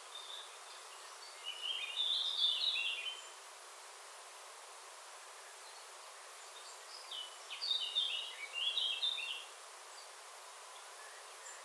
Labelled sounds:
Eurasian Blackcap (Sylvia atricapilla)
- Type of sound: song